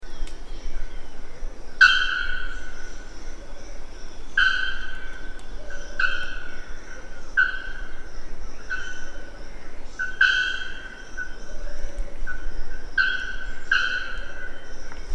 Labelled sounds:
Bare-throated Bellbird (Procnias nudicollis)
- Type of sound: song
- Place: Green Trail, Reserva Ecológica de Guapiaçu, RJ, Brazil
- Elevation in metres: 170
- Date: 2014-09-14 06:29
- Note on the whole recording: Extended cut of lekking males, from high atop canopy trees in advanced secondary forest. Birds between 75-100m from microphone, yet astonishingly loud. Same general area as XC243713